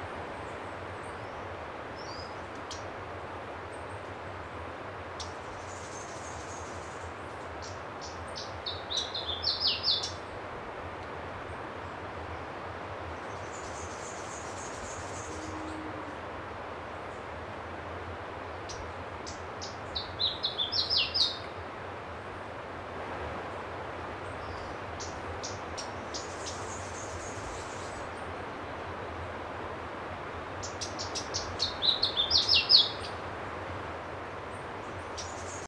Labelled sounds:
Black-crested Warbler (Myiothlypis nigrocristata)
- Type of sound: song